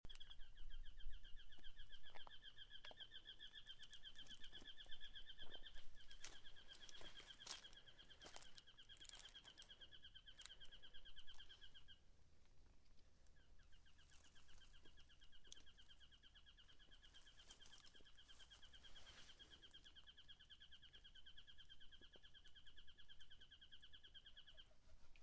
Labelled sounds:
Diademed Tapaculo (Scytalopus schulenbergi)
- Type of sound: song
- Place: Chuspipata, La Paz, Bolivia
- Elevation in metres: 3000
- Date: 2016-09-17 16:00